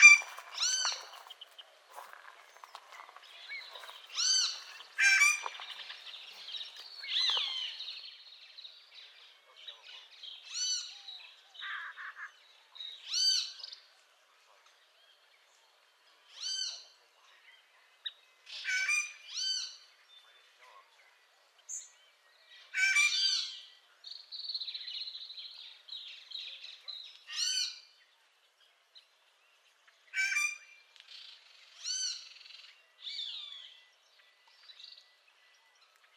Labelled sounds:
Mexican Cacique (Cassiculus melanicterus)